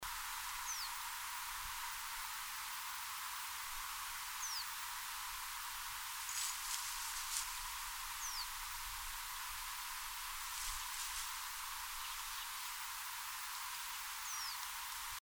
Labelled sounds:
Common Reed Bunting (Emberiza schoeniclus)
- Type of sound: call
- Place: Fürstenfeldbruck (near Hattenhofen), Oberbayern, Bayern, Germany
- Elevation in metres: 550
- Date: 2017-11-23 10:00